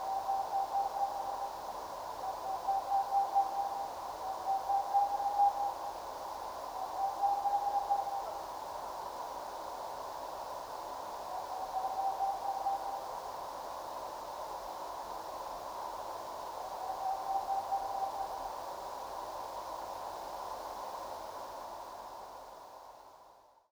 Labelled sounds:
Boreal Owl (Aegolius funereus)
- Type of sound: song